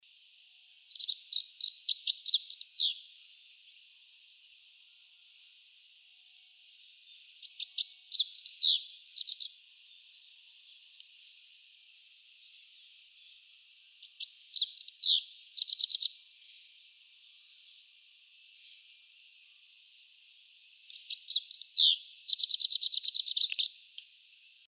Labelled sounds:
Olive-backed Pipit (Anthus hodgsoni)
- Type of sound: song
- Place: Xining Qinghai province, China
- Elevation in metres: 2600
- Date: 2008-08-01 9:00